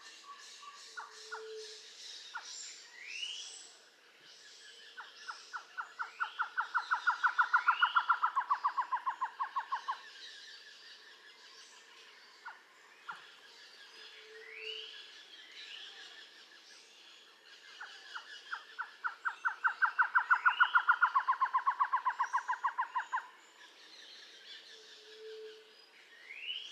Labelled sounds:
Citreoline Trogon (Trogon citreolus)
- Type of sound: song